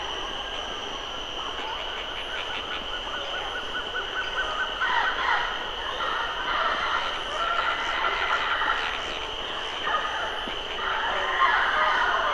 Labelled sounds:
Black-tailed Tityra (Tityra cayana)
- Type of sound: call
- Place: Lower Rio Caura area, Bolivar 50 -, Venezuela
- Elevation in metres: 100
- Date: 1997-03-25 07:30